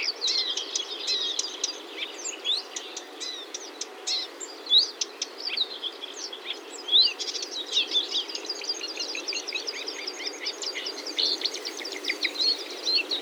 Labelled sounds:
Marsh Warbler (Acrocephalus palustris)